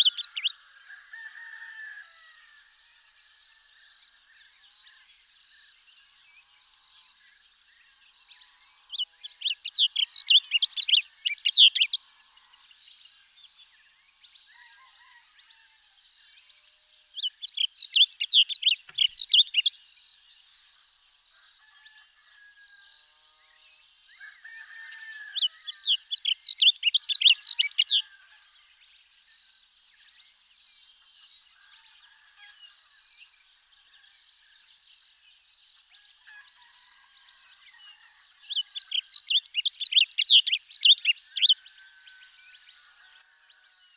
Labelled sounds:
Blue Grosbeak (Passerina caerulea)
- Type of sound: song